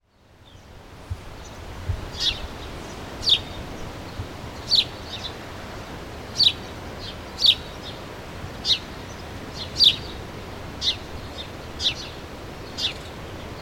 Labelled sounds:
Italian Sparrow (Passer italiae)
- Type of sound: call
- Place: Foce del Vibrata, TE, Italy
- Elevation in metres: 0
- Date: 2022-05-06 13:30